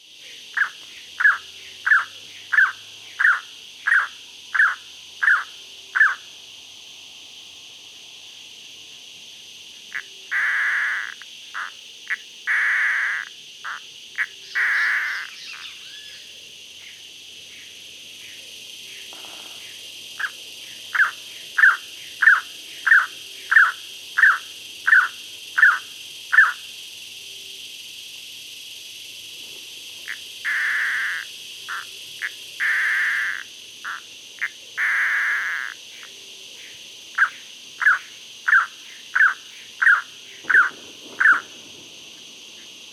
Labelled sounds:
Mato Grosso Antbird (Cercomacra melanaria)
- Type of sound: song
- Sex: male
- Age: adult
- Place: Bodoquena, Mato Grosso do Sul, Brazil
- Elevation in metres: 240
- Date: 2023-11-21 07:30